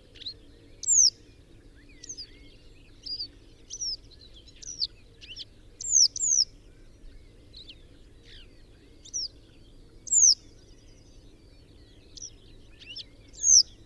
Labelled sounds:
Western Yellow Wagtail (Motacilla flava)